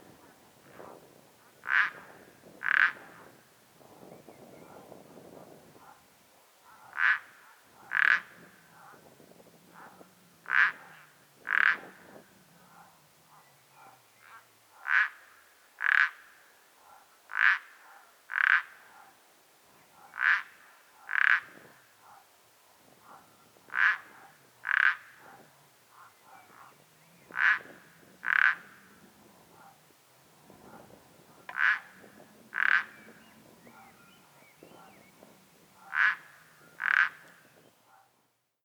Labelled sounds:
Parsley Frog (Pelodytes punctatus)